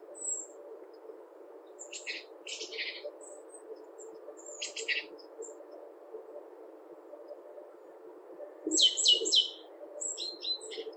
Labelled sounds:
Great Tit (Parus major)